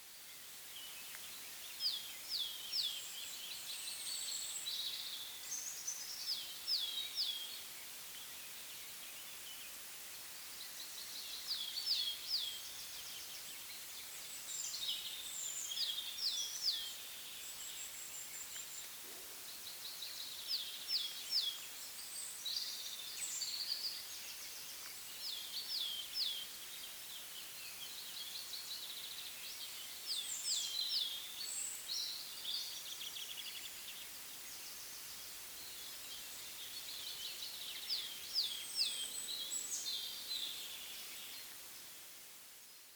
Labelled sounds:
Willow Tit (Poecile montanus)
- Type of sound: song
- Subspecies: rhenanus
- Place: Puthod, Mijoux, Ain, France
- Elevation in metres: 1350
- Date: 2014-05-26 07:00